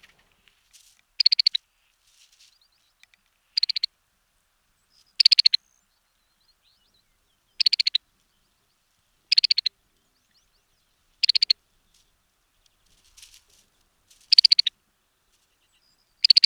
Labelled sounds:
Smith's Longspur (Calcarius pictus)
- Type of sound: call